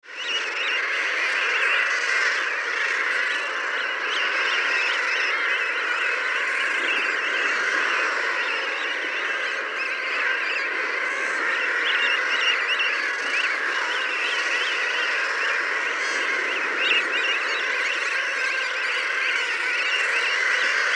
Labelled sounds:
Common Murre (Uria aalge)
- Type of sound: call
- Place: Stora Karlsö, Gotland, Sweden
- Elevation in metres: 30
- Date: 2018-07-05 23:14